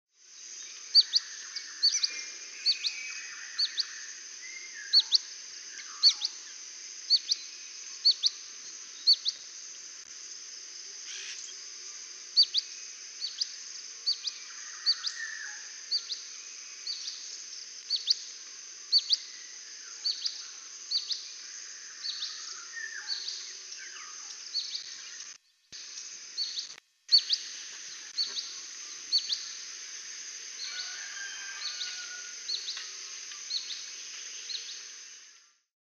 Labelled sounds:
Violet Cuckoo (Chrysococcyx xanthorhynchus)
- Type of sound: song
- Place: Road to Chidya Tapu, South Andaman County, Andaman and Nicobar Islands, India
- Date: 2017-04-25 7:00